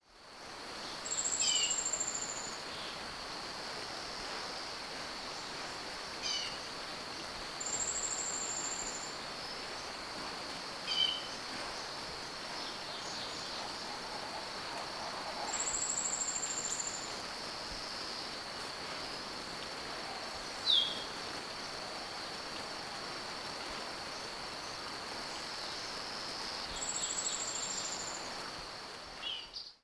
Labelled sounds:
Olivaceous Piculet (Picumnus olivaceus)
- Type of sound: song
- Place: Bosque La Meseta, Vereda San José de Suaita, Suaita, Santander, Colombia
- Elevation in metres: 1800
- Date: 2014-07-03 07:20
- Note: Reference: 1841